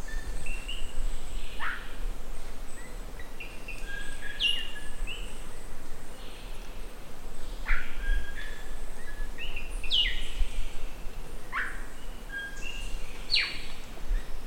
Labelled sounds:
Pearly-eyed Thrasher (Margarops fuscatus)
- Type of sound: song